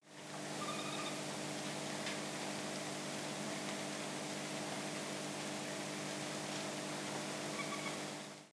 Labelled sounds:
Common Moorhen (Gallinula chloropus)
- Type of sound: nocturnal flight call
- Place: Cordes-sur-Ciel, Tarn, Occitanie, France
- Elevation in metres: 280
- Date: 2020-04-30 02:25